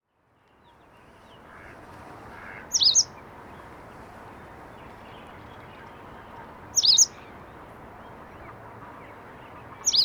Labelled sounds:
White Wagtail (Motacilla alba)
- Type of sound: call
- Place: Century Park, Shanghai, China
- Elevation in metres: 0
- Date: 2024-01-07 08:48